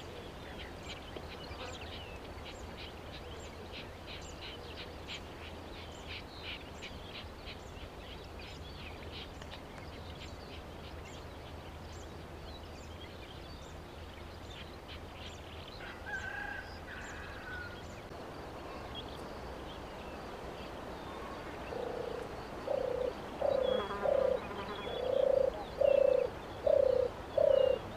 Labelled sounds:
European Turtle Dove (Streptopelia turtur)
- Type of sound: song